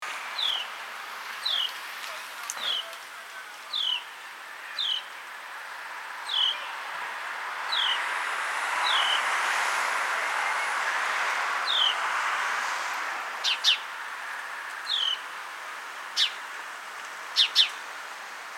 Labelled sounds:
House Sparrow (Passer domesticus)
- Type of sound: song
- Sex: male
- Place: Powderhorn Park, Minneapolis, Hennepin, Minnesota, United States
- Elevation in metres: 260
- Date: 2013-10-27 13:30
- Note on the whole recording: Atypical song (call?) from a male bird in small apple tree in noisy urban environment. Very similar to XC145522. Interspersed with normal calls. Recorded with internal mic of Olympus LS-10S. Filtered below 1.5kHz